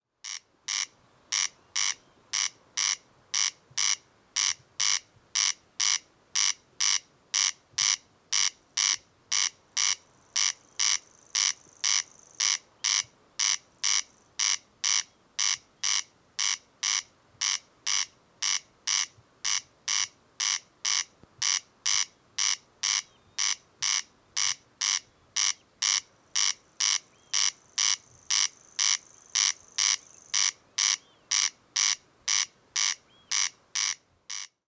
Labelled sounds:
Corn Crake (Crex crex)
- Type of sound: song
- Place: Klepp, Rogaland, Norway
- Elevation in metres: 0
- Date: 2021-06-09 00:35